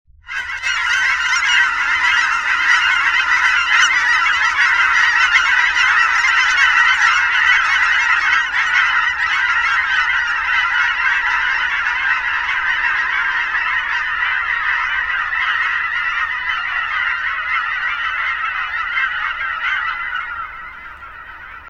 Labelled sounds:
Cackling Goose (Branta hutchinsii)
- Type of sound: call
- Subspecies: minima
- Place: Ridgefield National Wildlife Refuge, Clark Co., Washington, United States
- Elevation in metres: 20
- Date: 2011-12-23 15:30
- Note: natural vocalization; calls from a large fly-over flock